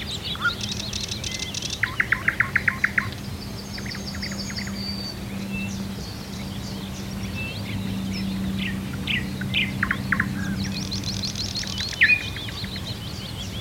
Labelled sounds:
Thrush Nightingale (Luscinia luscinia)
- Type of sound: song